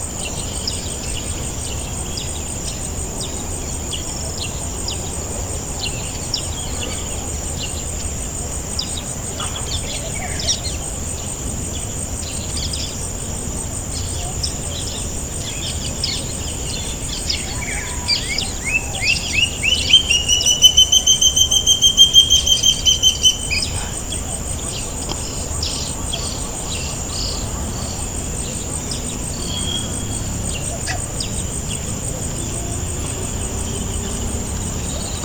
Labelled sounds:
Gabar Goshawk (Micronisus gabar)